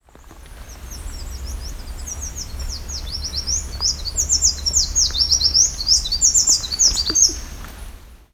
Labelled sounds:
Spectacled Whitestart (Myioborus melanocephalus)
- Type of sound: song
- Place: Guango Lodge, Napo, Ecuador
- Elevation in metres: 2700
- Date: 2019-01-18 14:15
- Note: Natural vocalization from bird in tree about 20 feet up. Raining